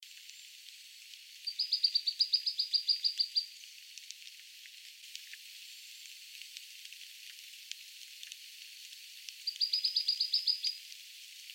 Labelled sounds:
Apo Sunbird (Aethopyga boltoni)
- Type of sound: call
- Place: Mount Kitanglad Range Natural Park (near Malaybalay City), Bukidnon, Northern Mindanao, Philippines
- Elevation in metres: 1900
- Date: 2016-03-25 07:00